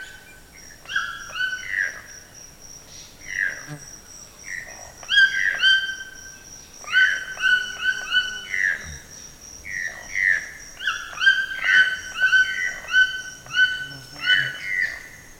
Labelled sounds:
White-throated Toucan (Ramphastos tucanus)
- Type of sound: song